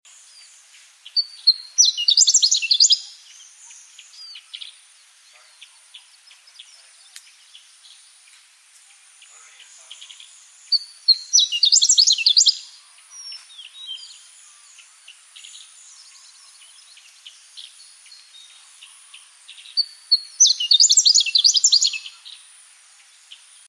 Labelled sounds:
Souimanga Sunbird (Cinnyris sovimanga)
- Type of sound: call
- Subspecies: apolis
- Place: Ifaty (Mossa park), ca 26 km N of Toliara, Toliara Prov., Madagascar
- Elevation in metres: 20
- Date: 2010-11-05 15:38